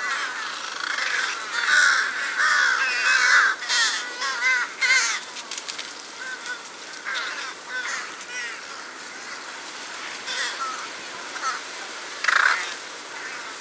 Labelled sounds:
American Crow (Corvus brachyrhynchos)
- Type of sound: call